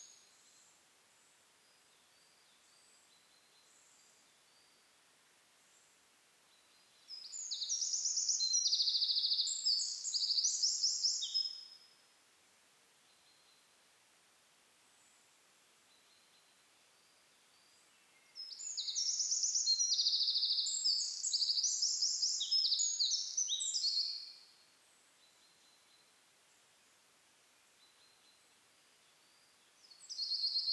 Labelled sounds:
Eurasian Wren (Troglodytes troglodytes)
- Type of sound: song